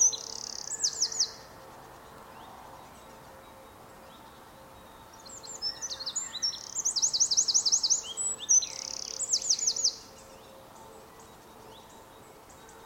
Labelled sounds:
Eurasian Wren (Troglodytes troglodytes)
- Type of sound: song